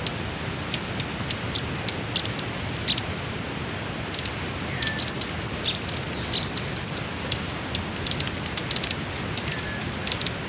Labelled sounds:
Capped Conebill (Conirostrum albifrons)